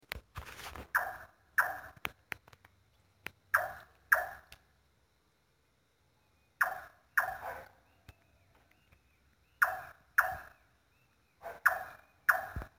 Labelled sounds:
Large-tailed Nightjar (Caprimulgus macrurus)
- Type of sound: song
- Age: adult
- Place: Wildlife Institute of India, Dehradun, Uttarakhand, India
- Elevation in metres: 600
- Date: 2020-03-29 20:30
- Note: was calling from the roof and flew later